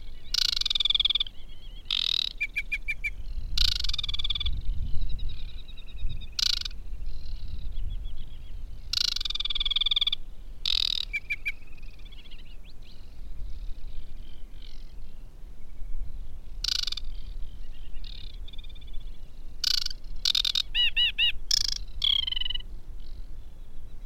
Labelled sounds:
Aquatic Warbler (Acrocephalus paludicola)
- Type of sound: song